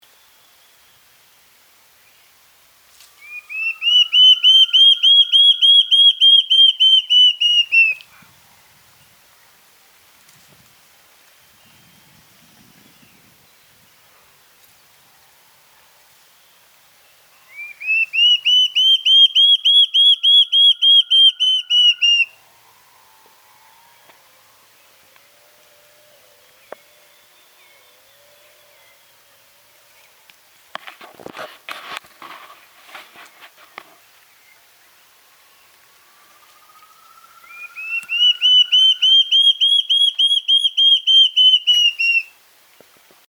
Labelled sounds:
Large-tailed Antshrike (Mackenziaena leachii)
- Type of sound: song
- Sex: male
- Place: Pico Caledônia, RJ, Brazil
- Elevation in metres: 1900
- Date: 2017-10-18 10:00
- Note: About 7ft away in a shrub within high elevation 'elfin' Atlantic rain forest